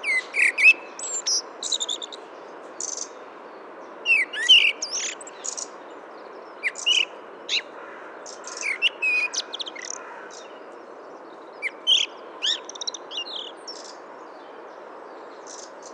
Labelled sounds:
Common Blackbird (Turdus merula)
- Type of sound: song